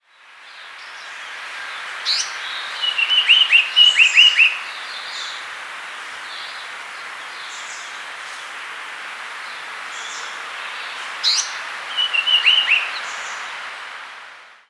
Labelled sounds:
African Paradise Flycatcher (Terpsiphone viridis)
- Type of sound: call, song
- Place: Cape Town, Cape Town, Western Cape, South Africa
- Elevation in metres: 200
- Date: 2015-10-22 08:00